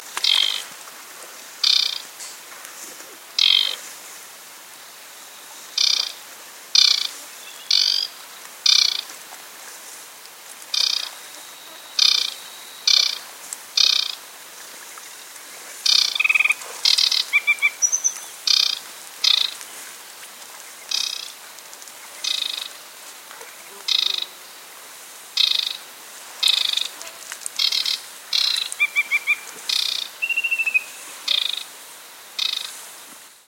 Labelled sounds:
Aquatic Warbler (Acrocephalus paludicola)
- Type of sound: song
- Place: Brestskaya Voblasts’ Zvaniec, Belarus
- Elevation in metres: 140
- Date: 2013-07-03 22:00
- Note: Singing male in suitable breeding habitat in the middle of Zvaniec fen mires: wet carex of 1.50 height